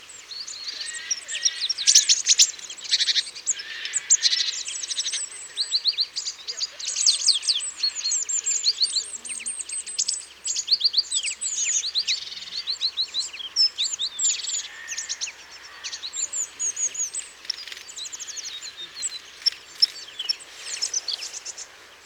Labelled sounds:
Great Tit (Parus major)
- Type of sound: flight call
- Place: Carolles, Manche, Normandie, France
- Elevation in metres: 40
- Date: 2021-10-23 09:00